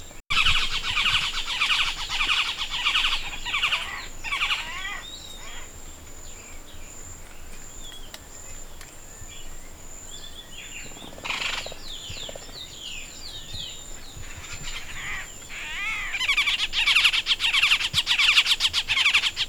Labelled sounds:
Yellow-tufted Woodpecker (Melanerpes cruentatus)
- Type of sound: call, drumming, song
- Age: adult
- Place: Bosque de Guaduas - Finca Cuernavaca / Morelia, Caquetá, Colombia
- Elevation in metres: 240
- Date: 2023-08-27 07:30